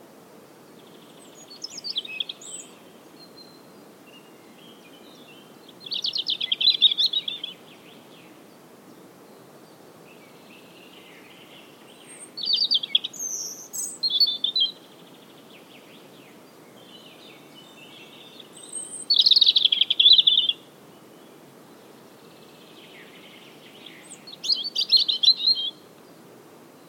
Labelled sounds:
European Robin (Erithacus rubecula)
- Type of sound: song